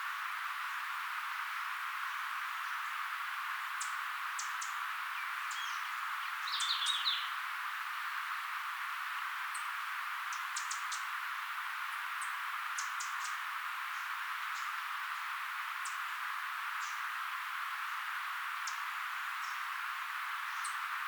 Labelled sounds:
Ashy-throated Bush Tanager (Chlorospingus canigularis)
- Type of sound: song